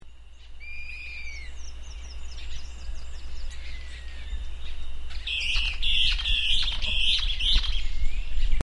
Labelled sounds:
Yellow-bellied Elaenia (Elaenia flavogaster)
- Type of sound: call
- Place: RNA Arrierito Antioqueño, Anorí, Antioquia, Colombia
- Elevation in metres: 1800
- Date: 2011-01-28 06:26